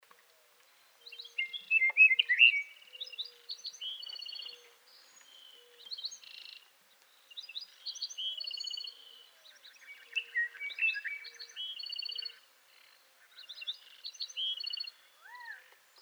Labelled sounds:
Scott's Oriole (Icterus parisorum)
- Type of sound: song
- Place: Granite Gap, Hidalgo County, New Mexico, United States
- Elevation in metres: 1300
- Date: 2015-06-14 04:56
- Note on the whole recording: singing while foraging in flowering yuccas, eventually just foraging; adult male